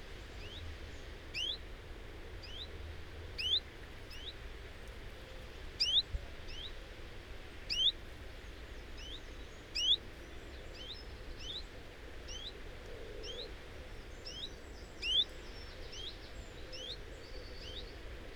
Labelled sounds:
Common Chiffchaff (Phylloscopus collybita)
- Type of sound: call